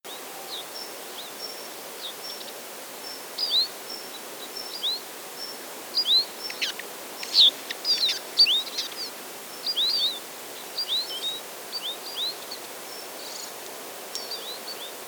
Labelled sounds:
Eurasian Siskin (Spinus spinus)
- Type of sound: call
- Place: Baikal Ringing Station, Tankhoy, Irkutsk, Russian Federation
- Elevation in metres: 440
- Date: 2018-05-15 08:41
- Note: Volume increase and high pass filter used. Birds, a flock, on migration - flyby